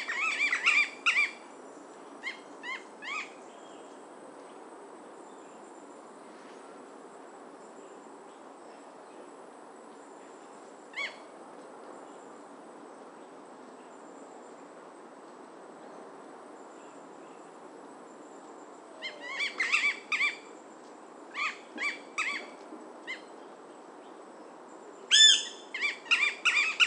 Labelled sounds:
Banded Woodpecker (Chrysophlegma miniaceum)
- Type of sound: call